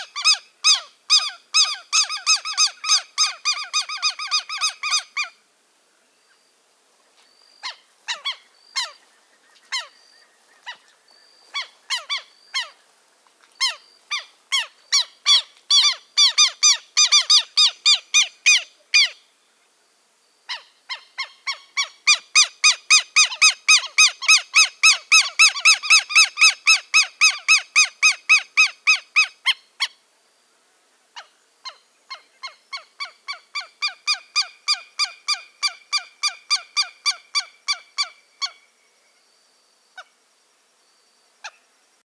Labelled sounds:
Southern Lapwing (Vanellus chilensis)
- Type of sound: call